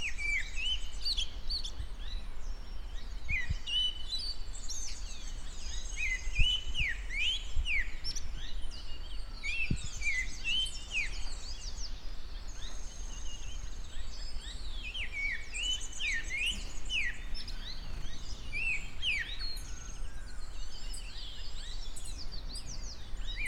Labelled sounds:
Great Thrush (Turdus fuscater)
- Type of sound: song